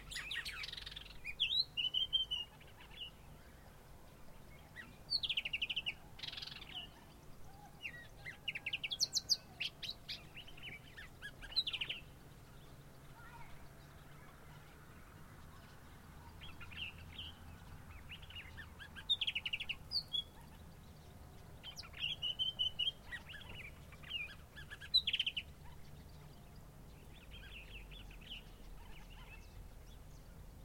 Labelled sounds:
Chestnut-vented Warbler (Curruca subcoerulea)
- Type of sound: song
- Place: Kgalagadi Transfrontier Park, Northern Cape, South Africa
- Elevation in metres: 900
- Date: 2014-08-25 07:00